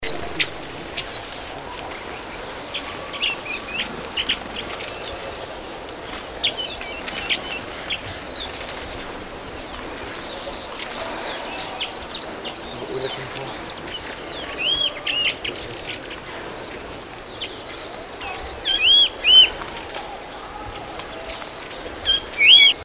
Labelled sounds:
Brown Parrotbill (Cholornis unicolor)
- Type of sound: call, song
- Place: Lamperi Royal Botanical Park, Bhutan
- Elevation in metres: 2800
- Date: 2012-11-06 11:30